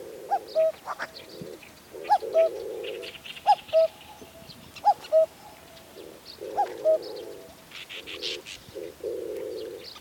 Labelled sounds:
Common Cuckoo (Cuculus canorus)
- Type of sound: song
- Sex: female, male
- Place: Gimje-si, Jeollabuk-do, South Korea
- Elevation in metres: 0
- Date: 2021-06-12 07:50